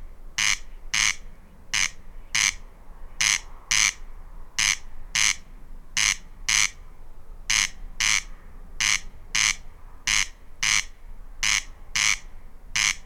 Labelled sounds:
Corn Crake (Crex crex)
- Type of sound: Song